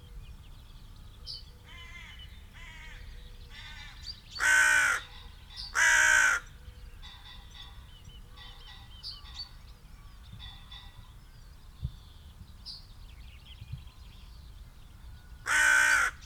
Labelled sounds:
Carrion Crow (Corvus corone)